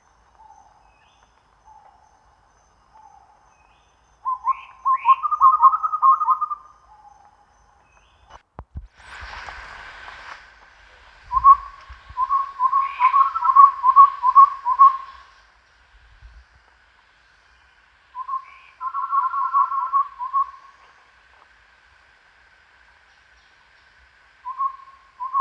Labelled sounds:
Chestnut-rumped Babbler (Stachyris maculata)
- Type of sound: song